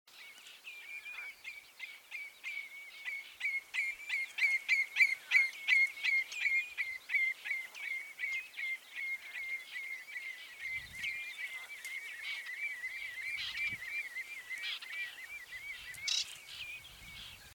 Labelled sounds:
Common Redshank (Tringa totanus)
- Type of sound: song
- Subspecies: ussuriensis
- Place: Lake Bilikol, Kazakhstan
- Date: 2009-05-04 11:00